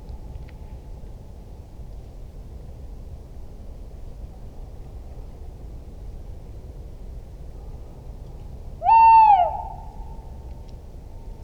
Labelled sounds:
Tawny Owl (Strix aluco)
- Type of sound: song